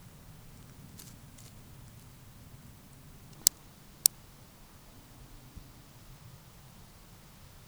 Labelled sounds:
Large Marsh Grasshopper (Stethophyma grossum)
- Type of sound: calling song
- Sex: male
- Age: adult
- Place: Witte Veen, Netherlands
- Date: 1991-09-20
- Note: 2 x goed, 2x te hard